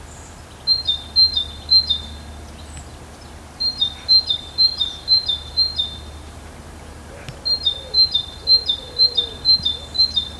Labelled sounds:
Great Tit (Parus major)
- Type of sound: song
- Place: Draßburg, Mattersburg District, Burgenland, Austria
- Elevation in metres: 220
- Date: 2023-02-24 11:00